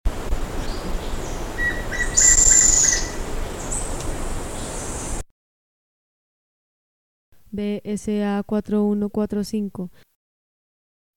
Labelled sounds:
Spotted Barbtail (Premnoplex brunnescens)
- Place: Territorio Kofán, Cuenca alta de los ríos Rumiyaco y Ranchería-Maloca Taita Querubín, Colombia
- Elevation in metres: 800
- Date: 1998-01-09